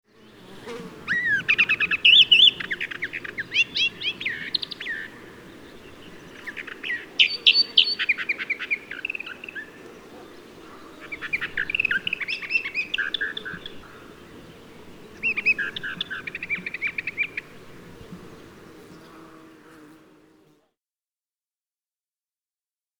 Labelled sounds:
Eastern Orphean Warbler (Curruca crassirostris)
- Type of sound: song
- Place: Akşahap, Akseki, Antalya Province, Turkey
- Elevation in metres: 700
- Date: 2000-05-13 12:00